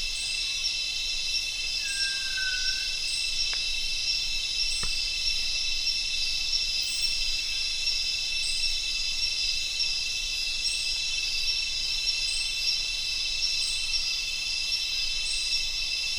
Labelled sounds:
Blyth's Frogmouth (Batrachostomus affinis)
- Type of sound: call